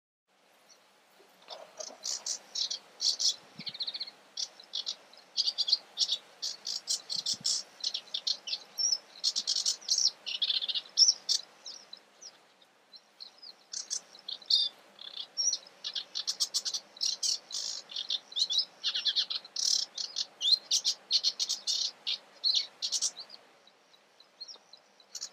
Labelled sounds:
Sedge Warbler (Acrocephalus schoenobaenus)
- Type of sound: song
- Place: Jahara pool reserve, Kuwait
- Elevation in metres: 0
- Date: 2015-04-14 08:00